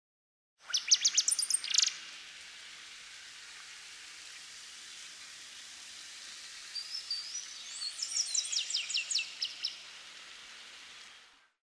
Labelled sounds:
Shiny Cowbird (Molothrus bonariensis)
- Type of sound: song
- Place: Flamingo Campground, Everglades National Park, Florida, United States
- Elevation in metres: 0
- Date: 2014-05-24 11:03
- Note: I recorded the end of its song while it was singing in a tree, and then it sang in flight